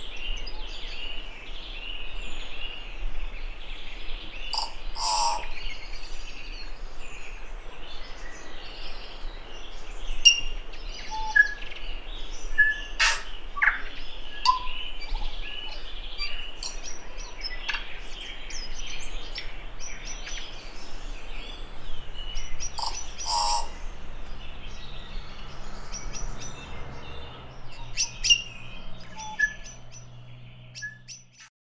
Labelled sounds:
Tui (Prosthemadera novaeseelandiae)
- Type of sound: song